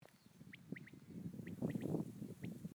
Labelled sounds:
Common Quail (Coturnix coturnix)
- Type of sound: call
- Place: Bigton, Shetland Islands, Scotland, United Kingdom
- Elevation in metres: 30
- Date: 2020-06-28 12:00
- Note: Calls from bird in meadow on lower slopes of valley